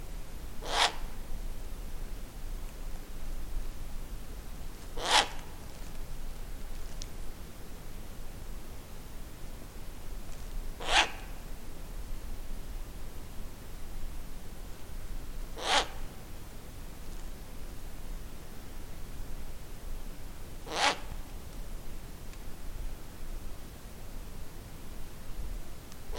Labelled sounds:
Ural Owl (Strix uralensis)
- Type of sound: call
- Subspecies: macroura
- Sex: female
- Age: adult
- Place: Fony, Gönc District, Borsod-Abaúj-Zemplén, Hungary
- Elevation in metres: 650
- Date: 2019-03-23 20:50
- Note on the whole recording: No modification. The bird was calling from a tree near the edge of the forest, next to a clearing. Same bird as XC623527